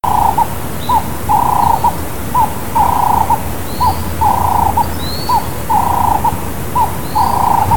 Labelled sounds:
Ring-necked Dove (Streptopelia capicola)
- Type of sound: call
- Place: Kastanjeberg, Stellenbosch, Cape Winelands, Western Cape, South Africa
- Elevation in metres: 260
- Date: 2016-01-12 08:00